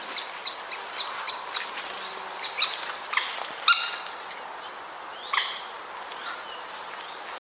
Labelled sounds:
Common Moorhen (Gallinula chloropus)
- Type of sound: alarm call, call
- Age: adult
- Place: Pléhédel, Côtes-d'Armor, Bretagne, France
- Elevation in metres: 90
- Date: 2020-07-24 12:00
- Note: Presence of chicks